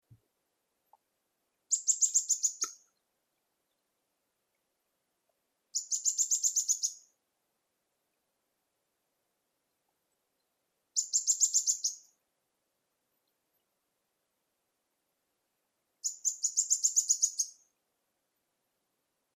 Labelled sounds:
Streaked Xenops (Xenops rutilans)
- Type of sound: song
- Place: Paraíso do Tocantins, Tocantins, Brazil
- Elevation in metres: 300
- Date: 2018-05-09 08:00